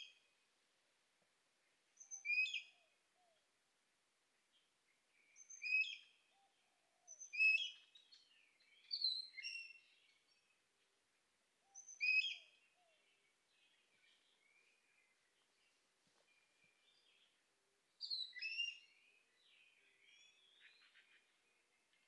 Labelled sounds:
Red-billed Blue Magpie (Urocissa erythroryncha)
- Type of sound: call